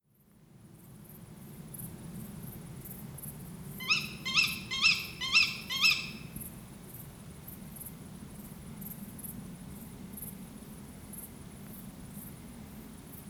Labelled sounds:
Tawny Owl (Strix aluco)
- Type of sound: alarm call
- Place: Ludwigsburg (near Eberdingen), Stuttgart, Baden-Württemberg, Germany
- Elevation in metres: 400
- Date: 2017-08-20 21:20
- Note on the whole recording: Alarm probably triggered by my presence. After a minute owl comes for a closer inspection and gets excited again. Edge of forest